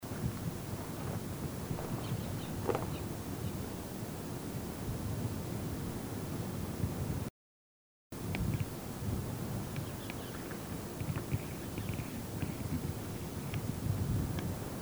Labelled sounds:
Raimondi's Yellow Finch (Sicalis raimondii)
- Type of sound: call
- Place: Arequipa: 6 km ESE Atico, Peru
- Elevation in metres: 50
- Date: 1987-05-09
- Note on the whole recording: Ref. tape 5B 68-70, -74, -78, -81,-89